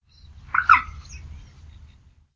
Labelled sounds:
Common Moorhen (Gallinula chloropus)
- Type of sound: call
- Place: Jahara pool reserve, Kuwait
- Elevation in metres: 0
- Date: 2008-04-08 07:00